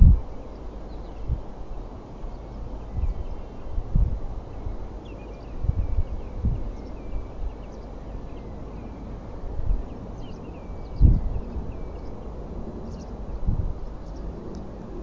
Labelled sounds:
White Wagtail (Motacilla alba)
- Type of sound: flight call
- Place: Great Britain, Somerset, England, United Kingdom
- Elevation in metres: 10
- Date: 2021-09-11 07:30